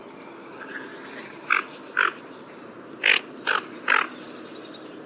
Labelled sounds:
Tufted Duck (Aythya fuligula)
- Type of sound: flight call, song
- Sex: male
- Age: adult
- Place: Laugen (Lake), Harstad, Troms og Finnmark, Norway
- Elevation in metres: 20
- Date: 2019-05-30 19:00
- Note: Several birds on the lake